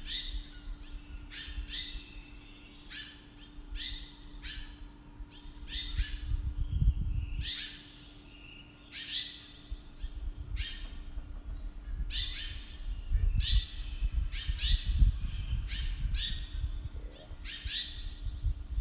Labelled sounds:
Austral Thrush (Turdus falcklandii)